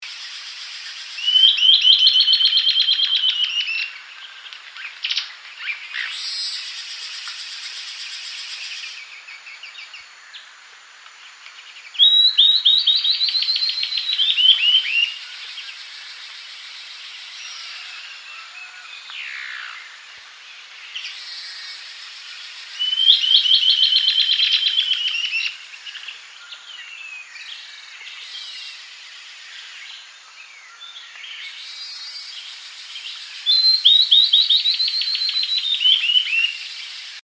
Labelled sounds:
Rufous-throated Antbird (Gymnopithys rufigula)
- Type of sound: song
- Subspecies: pallidus
- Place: Junglaven Lodge, Amazonas, Venezuela
- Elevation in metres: 120
- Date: 2009-03-09